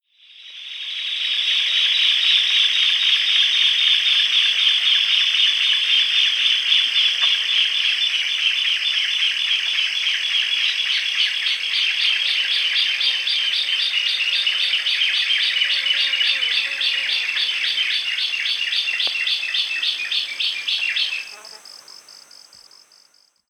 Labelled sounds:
Mountain Bamboo Partridge (Bambusicola fytchii)
- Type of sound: call
- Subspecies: fytchii
- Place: Phu Chi Dao, Wiang Kaen District, Chiang Rai, Thailand
- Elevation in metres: 1650
- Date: 2023-01-08 15:01
- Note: Came within just a few inches of accidentally stepping on a bird along overgrown trail and it flushed, with a second bird. Used playback to to verify the species and immediately received an overwhelmingly loud response from clearly agitated birds just a few metres off